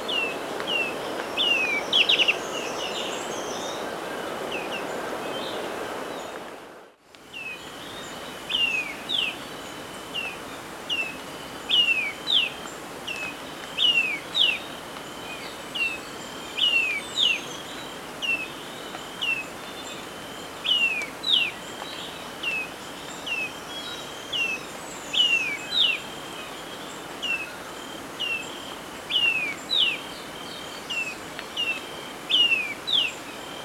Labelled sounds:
Golden-faced Tyrannulet (Zimmerius chrysops)
- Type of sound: dawn song